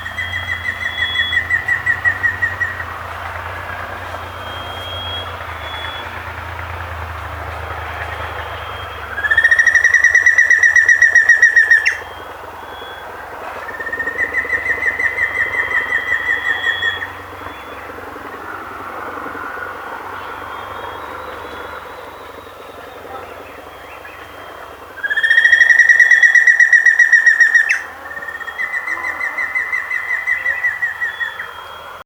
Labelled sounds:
Giant Antshrike (Batara cinerea)
- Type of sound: song